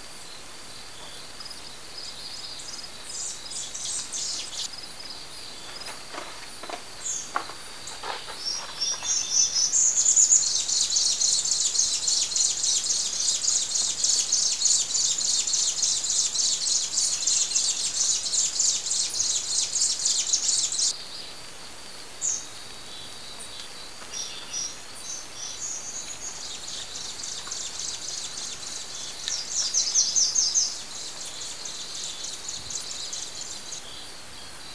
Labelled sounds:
Scrub Tanager (Stilpnia vitriolina)
- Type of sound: song
- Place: Bremen-Cuchillas, Vereda Cruces, Filandia, Quindío, Colombia
- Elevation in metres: 1890
- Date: 2008-02-08 07:40
- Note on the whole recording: ID accurancy: 100%. Habitat: Canopy of low montane forest border. Code: OHM024A_0524 Tangara vitriolina. Equipment: Marantz PMD 222 with Sennheiser ME 66, TDK 60 SA-II